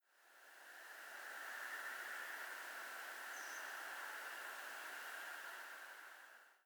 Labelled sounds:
Yellow-browed Warbler (Phylloscopus inornatus)
- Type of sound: call, nocturnal flight call
- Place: Tychy Hetmańska (near Tychy), Tychy, śląskie, Poland
- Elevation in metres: 260
- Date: 2020-10-22 21:01